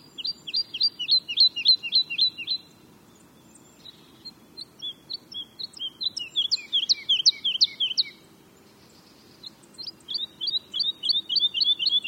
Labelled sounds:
Woodlark (Lullula arborea)
- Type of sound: song